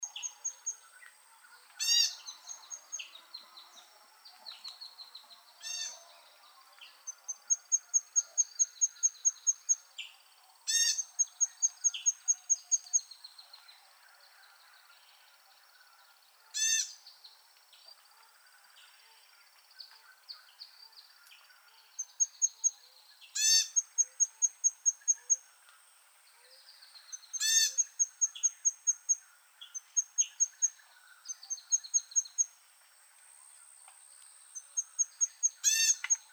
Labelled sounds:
Grey-backed Camaroptera (Camaroptera brevicaudata)
- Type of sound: call
- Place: Kanyanchu, Kibale Forest, Uganda
- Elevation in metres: 1400
- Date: 2015-03-05 16:35
- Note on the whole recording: One individual calling while moving through tangled vegetation at forest edge. Habitat: secondary evergreen forest